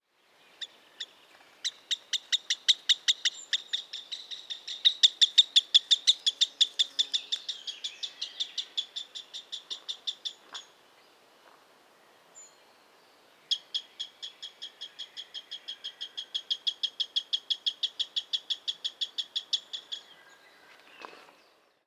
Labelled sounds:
Green Sandpiper (Tringa ochropus)
- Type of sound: alarm call, call
- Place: Valmaotsa, Tartu, Tartu County, Estonia
- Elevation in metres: 40
- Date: 2022-05-29 13:30